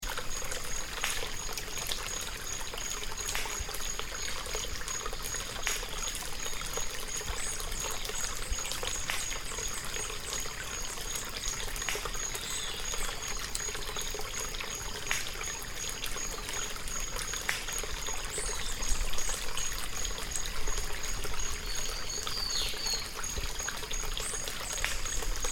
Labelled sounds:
Red-billed Ground Cuckoo (Neomorphus pucheranii)
- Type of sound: bill snap
- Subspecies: pucheranii
- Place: Mitú, Vaupés (Amazonia), Colombia
- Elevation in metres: 190
- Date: 2014-08-02 09:00
- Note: Bill snapping from a couple of individuals found foraging with a HUGE army ants swarm. The ants were of a smaller kind and most likely Labidus sp. The swarm was attended by: White-plumed Antbird · Pithys albifrons, White-cheeked Antbird · Gymnopithys leucaspis, Common Scale-backed Antbird · Willisornis poecilinotus, Black-throated Antbird · Myrmeciza atrothorax, Coraya Wren · Pheugopedius coraya, Plain-brown Woodcreeper · Dendrocincla fuliginosa, and White-crowned Manakin · Dixiphia pipra. Habitat was white-sand forest actually with some flooded areas (not near várzea/igapó though) and not as stated in HBW: "to date found exclusively in well-drained terra firme forest with 20–25 m-high canopy". This is the first confirmed record of this species for Colombia and represents a range extension of more than 150 km N of its traditional distribution in Amazonian lowlands of Colombia. Observation made with my mate Jorge González and the superb local guide and friend Miguel Portura both from EtnoAvesVaupes, and clients Joe Church and Bill Mossey